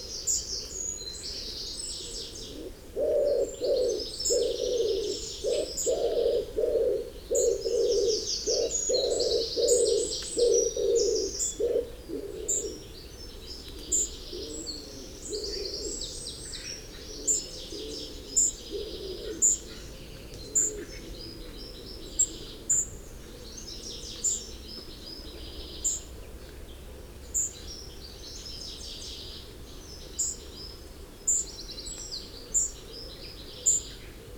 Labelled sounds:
Spotted Flycatcher (Muscicapa striata)